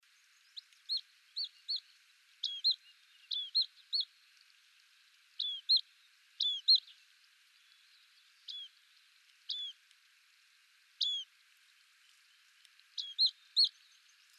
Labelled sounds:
American Dusky Flycatcher (Empidonax oberholseri)
- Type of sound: call
- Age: adult
- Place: Lamoille Canyon, Ruby Mountains, Nevada, United States
- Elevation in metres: 2600
- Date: 2018-06-12 05:46
- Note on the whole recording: interval altered at 0:28; calling from 0.25 meter scrub on a hillside; deer-hic phrase series and wit calls